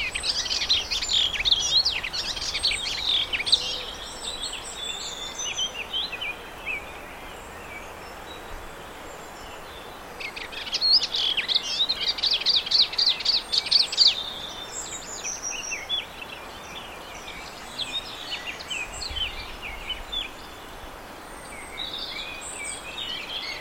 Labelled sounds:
Melodious Warbler (Hippolais polyglotta)
- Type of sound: song